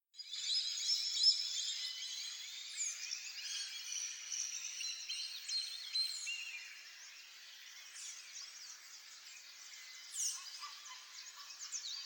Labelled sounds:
Common Black Hawk (Buteogallus anthracinus)
- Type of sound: song
- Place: Costa del Este, near Panama City, Panama
- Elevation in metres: 0
- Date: 2020-05-03 05:58
- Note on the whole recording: A pair circling and singing; songs at 0:00, 0:28, 1:23, 2:05, 2:34, 2:48, 2:54, 3:03, 3:06, 3:16, 3:19, 4:15